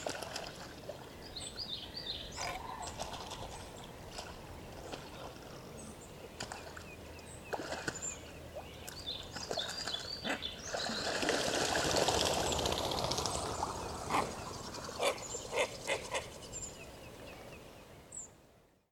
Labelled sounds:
Smew (Mergellus albellus)